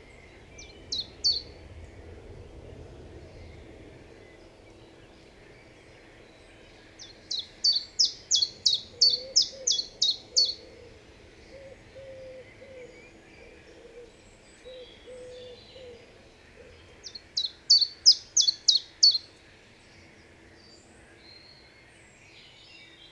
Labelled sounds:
Common Chiffchaff (Phylloscopus collybita)